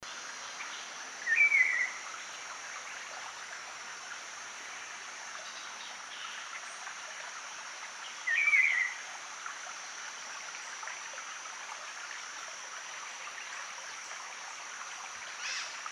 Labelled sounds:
Philippine Bulbul (Hypsipetes philippinus)
- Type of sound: song
- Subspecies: saturatior
- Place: Maragusan (San Mariano) (near Maragusan), Compostela Valley, Davao Region, Philippines
- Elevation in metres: 750
- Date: 2020-02-13 16:06